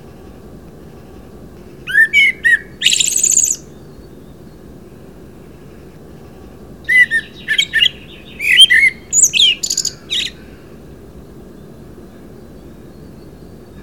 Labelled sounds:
Common Blackbird (Turdus merula)
- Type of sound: song